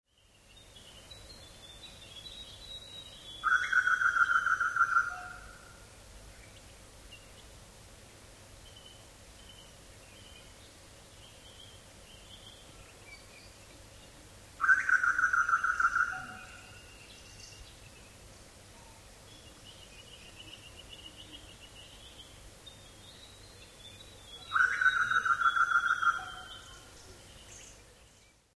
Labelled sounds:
Silver-backed Butcherbird (Cracticus argenteus)
- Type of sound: call
- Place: Australia Umbrawarra Gorge, near Pine Creek, NT, Australia
- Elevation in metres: 0
- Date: 1990-08-08